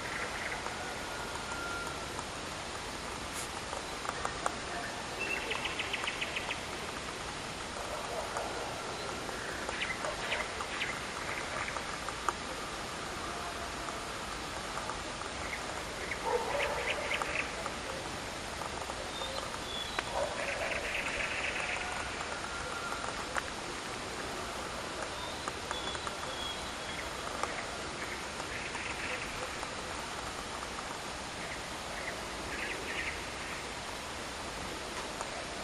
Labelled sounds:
Thrush Nightingale (Luscinia luscinia)
- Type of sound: song